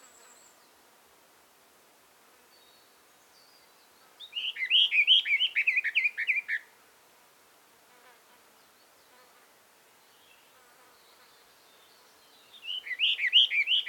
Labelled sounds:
Western Orphean Warbler (Curruca hortensis)
- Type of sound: song